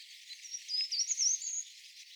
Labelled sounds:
Short-toed Treecreeper (Certhia brachydactyla)
- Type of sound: song
- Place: Westbroek, De Bilt, Utrecht, Netherlands
- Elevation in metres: 0
- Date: 2015-02-23 15:00